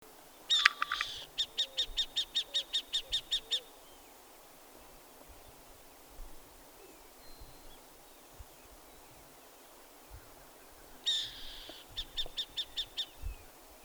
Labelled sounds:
Burrowing Owl (Athene cunicularia)
- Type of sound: call
- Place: Brasilândia, Mato Grosso do Sul, Brazil
- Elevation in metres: 360
- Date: 2013-11-10 08:30
- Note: FCF0834 - Fonoteca Casa da Floresta